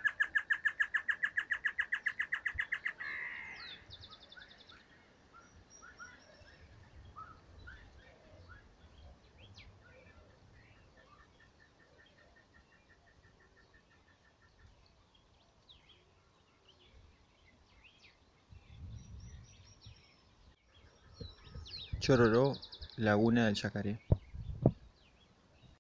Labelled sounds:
Great Antshrike (Taraba major)
- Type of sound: song